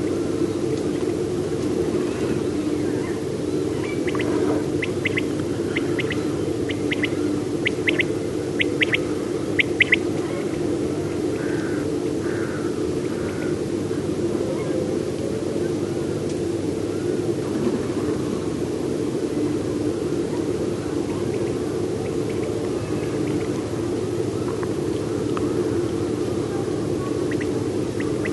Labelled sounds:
Common Quail (Coturnix coturnix)